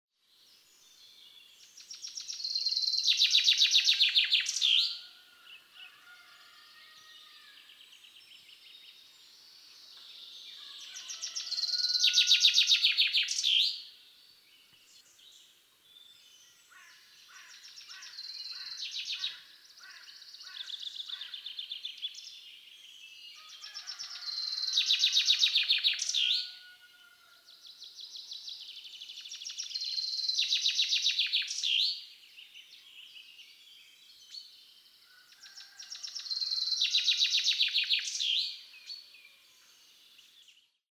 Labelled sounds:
Common Chaffinch (Fringilla coelebs)
- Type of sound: song
- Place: Boortmeerbeek, Vlaams-Brabant, Vlaanderen, Belgium
- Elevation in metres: 30
- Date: 2020-06-21 05:00